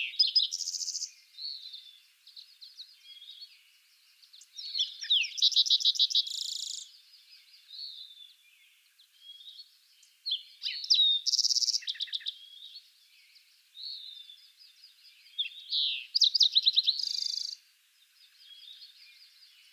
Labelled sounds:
Green-tailed Towhee (Pipilo chlorurus)
- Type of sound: dawn song